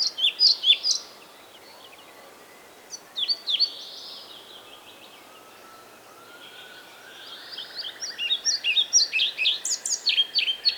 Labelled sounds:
European Pied Flycatcher (Ficedula hypoleuca)
- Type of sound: song